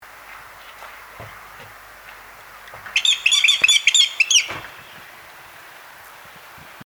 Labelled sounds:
Chilean Flicker (Colaptes pitius)
- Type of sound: call
- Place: El Chalten, Lago Argentino, Santa Cruz, Argentina
- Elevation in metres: 400
- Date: 2019-03-13 12:00
- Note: About 40ft away, chasing away an American Kestrel